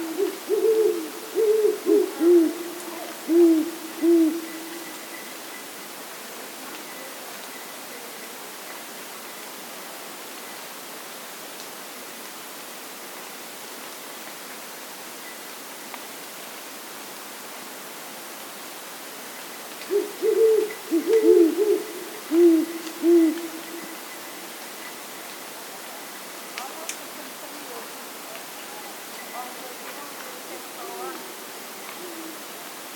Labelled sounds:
Great Horned Owl (Bubo virginianus)